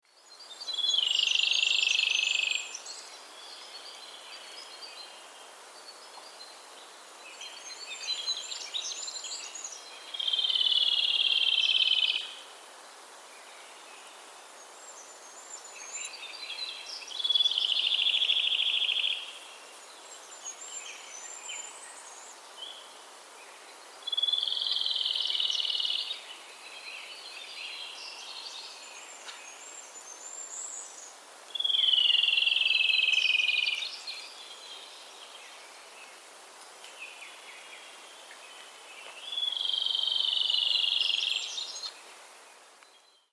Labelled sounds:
Rufous-tailed Robin (Larvivora sibilans)
- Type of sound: song
- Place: Slyudyansky District, Irkutskaya oblast, Russian Federation
- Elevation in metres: 500
- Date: 2010-06-01 07:30